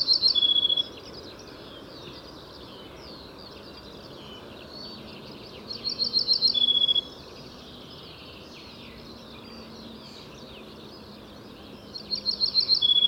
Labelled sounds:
Ortolan Bunting (Emberiza hortulana)
- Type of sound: song